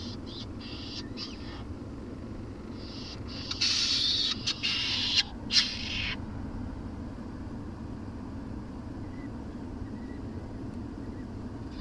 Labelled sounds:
Wedge-rumped Storm Petrel (Hydrobates tethys)